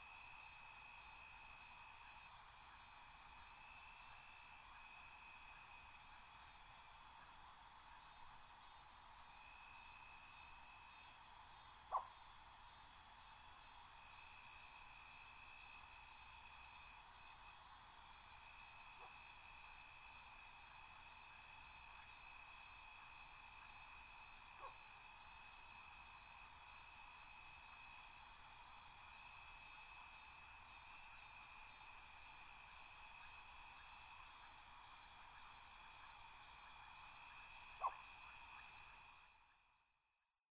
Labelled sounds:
Pacific Screech Owl (Megascops cooperi)
- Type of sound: call